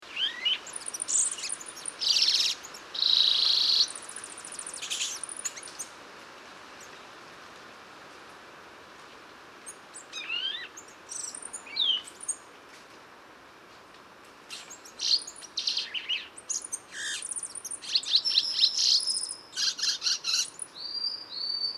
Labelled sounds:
Thick-billed Euphonia (Euphonia laniirostris)
- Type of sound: song
- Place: Galeta mangroves, Panama
- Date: 2015-03-06 16:00